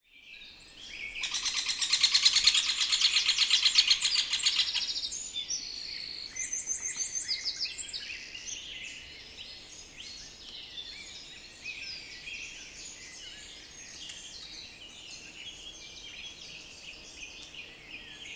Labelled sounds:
Great Spotted Woodpecker (Dendrocopos major)
- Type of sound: call, drumming
- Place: Salvezines, Aude, Occitanie, France
- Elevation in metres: 1100
- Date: 2021-05-09 08:55
- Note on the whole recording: dc-r302 + em272 clippy stereo